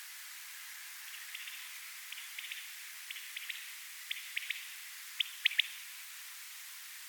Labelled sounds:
Common Quail (Coturnix coturnix)
- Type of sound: nocturnal flight call
- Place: Bremerhaven, Bremen, Germany
- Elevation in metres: 10
- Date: 2020-06-28 23:30